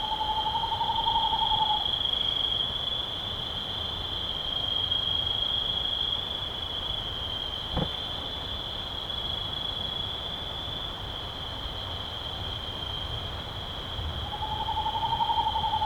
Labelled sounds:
Santa Marta Screech Owl (Megascops gilesi)
- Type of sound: song